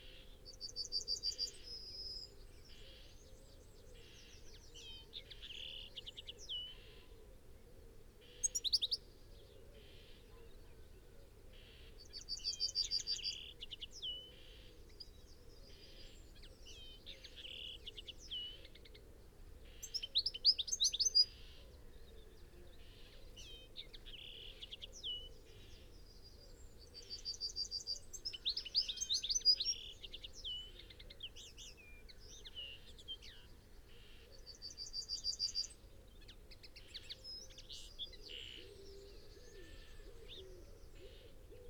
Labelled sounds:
European Goldfinch (Carduelis carduelis)